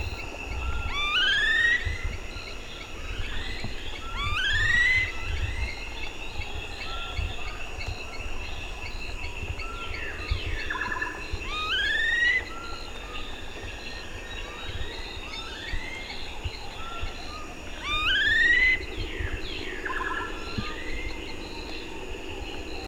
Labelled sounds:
Black-faced Cotinga (Conioptilon mcilhennyi)